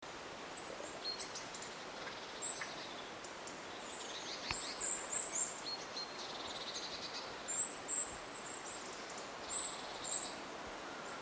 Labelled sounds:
Goldcrest (Regulus regulus)
- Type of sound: alarm call
- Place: Ruotila, Kouvola, Kymenlaakso, Finland
- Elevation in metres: 40
- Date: 2015-08-09 06:25